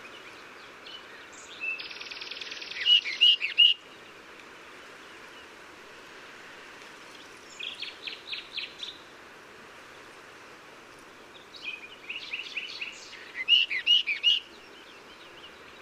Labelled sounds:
Western Orphean Warbler (Curruca hortensis)
- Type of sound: song